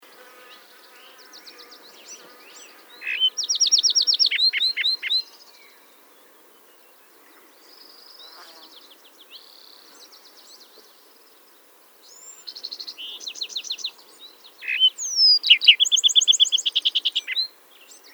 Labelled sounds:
Lark Sparrow (Chondestes grammacus)
- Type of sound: song
- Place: Blue Ridge Rd, Solano County, California, United States
- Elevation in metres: 750
- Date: 2023-05-19 06:57